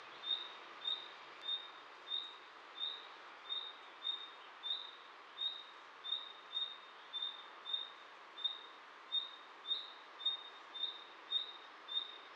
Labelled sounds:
Common Chaffinch (Fringilla coelebs)
- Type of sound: call
- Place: Limoges, Haute-Vienne, Nouvelle-Aquitaine, France
- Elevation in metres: 220
- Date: 2020-06-10 12:49
- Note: Une idée ?